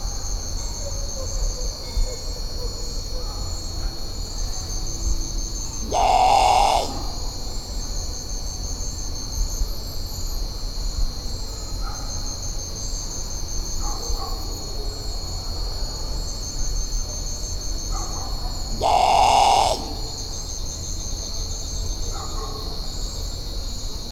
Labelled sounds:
Great Potoo (Nyctibius grandis)
- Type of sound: song